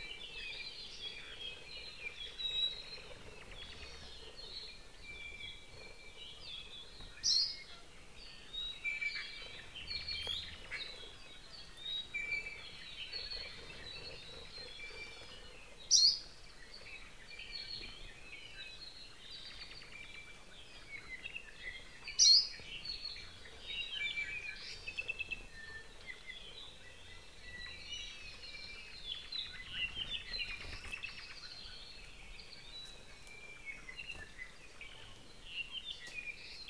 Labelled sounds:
Hawaii Creeper (Loxops mana)
- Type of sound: call